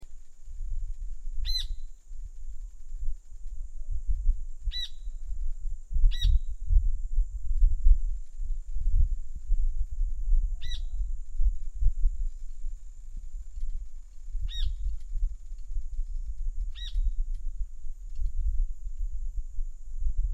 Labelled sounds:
Rufous Hornero (Furnarius rufus)
- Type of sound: call
- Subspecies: rufus
- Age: adult
- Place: Colón, Departamento Colón, Entre Ríos, Argentina
- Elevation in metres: 10
- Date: 2020-03-05 10:00